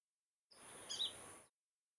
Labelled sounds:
Brown-throated Sunbird (Anthreptes malacensis)
- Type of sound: call
- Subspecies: malacensis
- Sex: male
- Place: Sumatra, Kabupaten Pelalawan, Riau, Indonesia
- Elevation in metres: 10
- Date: 2019-03-17 07:00
- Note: Male was calling from nearby tree HPF -6dB Normalzie = -3dB